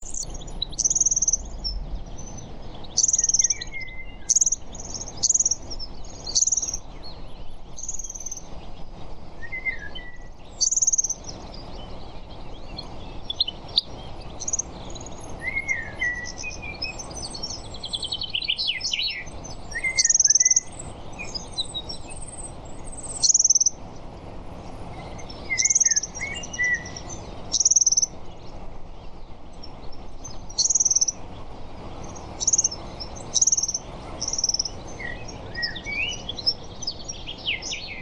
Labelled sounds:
European Serin (Serinus serinus)
- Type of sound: call
- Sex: male
- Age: adult
- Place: Näsby, Mörbylånga Municipality, Kalmar län, Sweden
- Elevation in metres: 10
- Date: 2023-05-25 09:00